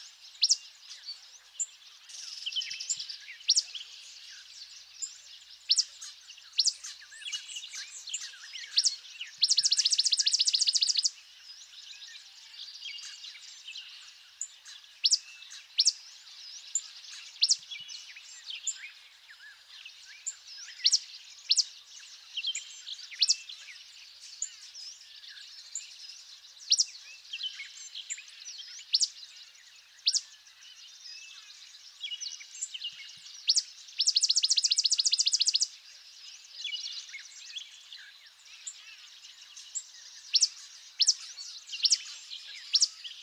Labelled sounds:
Bridled Sparrow (Peucaea mystacalis)
- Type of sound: song